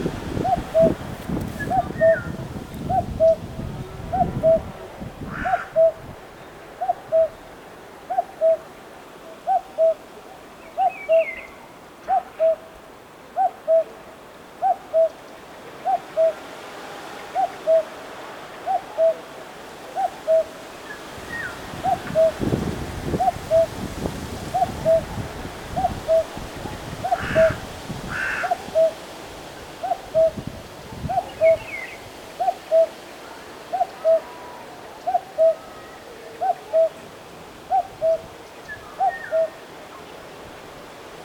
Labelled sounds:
Common Cuckoo (Cuculus canorus)
- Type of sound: song